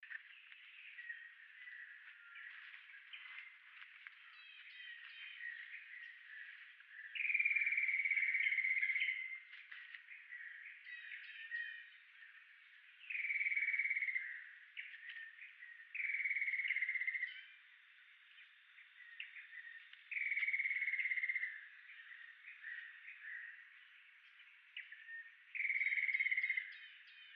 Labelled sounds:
Ashy-headed Babbler (Pellorneum cinereiceps)
- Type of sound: call
- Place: Zigzag Road, Palawan, MIMAROPA, Philippines
- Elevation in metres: 30
- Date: 2016-05-10 07:00